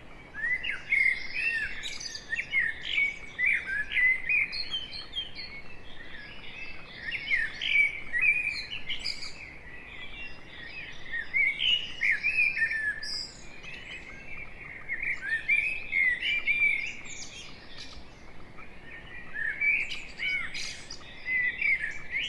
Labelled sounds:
Common Blackbird (Turdus merula)
- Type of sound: song